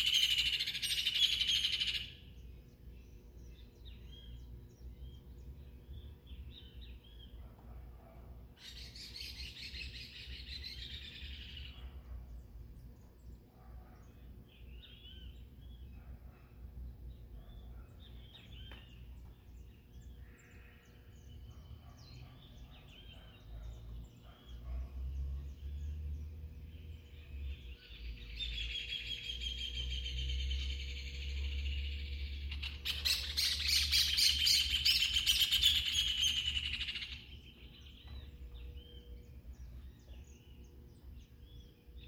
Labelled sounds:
Rufous Hornero (Furnarius rufus)